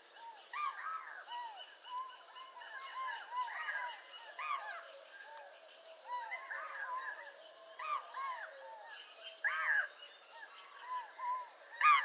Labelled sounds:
Sinaloa Crow (Corvus sinaloae)
- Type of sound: call